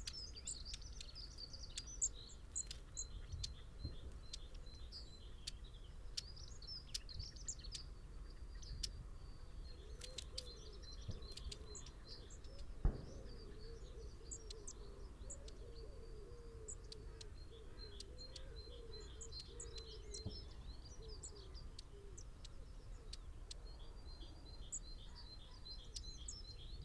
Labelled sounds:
Long-tailed Tit (Aegithalos caudatus)